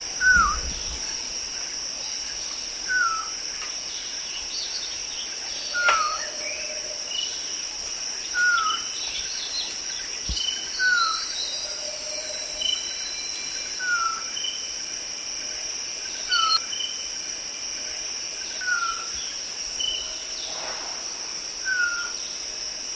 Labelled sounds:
Chestnut-breasted Malkoha (Phaenicophaeus curvirostris)
- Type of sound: song
- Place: The Gap, Selangor, Malaysia
- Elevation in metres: 900
- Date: 2014-07-24 09:30